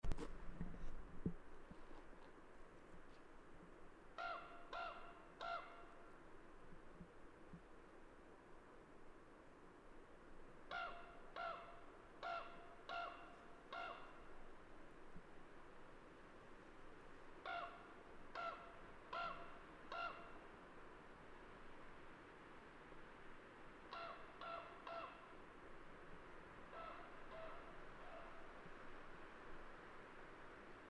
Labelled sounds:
Northern Raven (Corvus corax)
- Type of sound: call
- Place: Corral Pass, Pierce County, Washington, United States
- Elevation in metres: 1600
- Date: 2009-09-21 07:50
- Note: bird sitting in snag, then flying